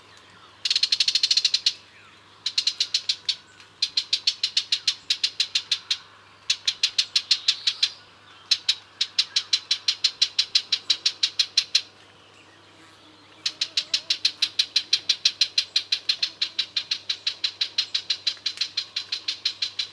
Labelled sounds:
Barred Warbler (Curruca nisoria)
- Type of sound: alarm call
- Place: Penderi, Valles pagasts, Latvia
- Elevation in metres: 40
- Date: 2005-07-02 08:45